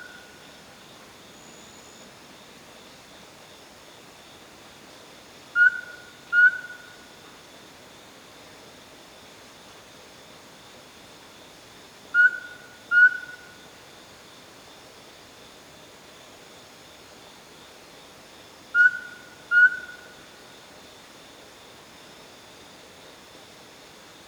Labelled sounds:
Mountain Scops Owl (Otus spilocephalus)
- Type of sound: song